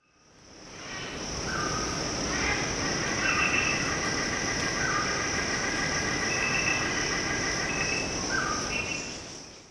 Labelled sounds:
Sri Lanka Grey Hornbill (Ocyceros gingalensis)
- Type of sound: song
- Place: Sinharaja Forest Reserve, Sri Lanka
- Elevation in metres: 650
- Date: 2014-05-31 07:30